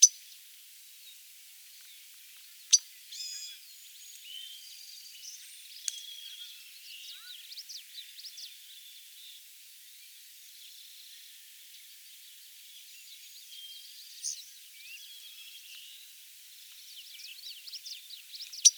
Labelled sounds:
Blue Grosbeak (Passerina caerulea)
- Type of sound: call